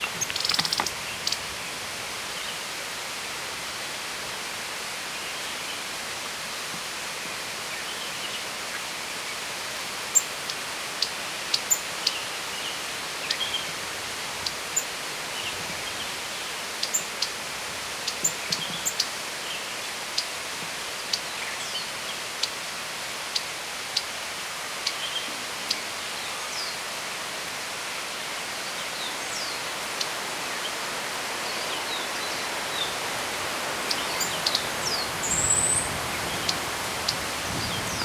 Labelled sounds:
Mauritius Fody (Foudia rubra)
- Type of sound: call
- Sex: male
- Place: Black River Gorges National Park, Savanne, Mauritius
- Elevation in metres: 650
- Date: 2014-11-14 10:30
- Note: I don't know which species makes the high pitched call (for exemple: 00:18). There was a female-like bird next to the male Foudia rubra, so maybe a (female ?) call of that species as well. Zoom H2n (LoCut, 24/96) Audacity (Highpass filter set at 1000Hz/6dB ; amplification with peak at -6dB)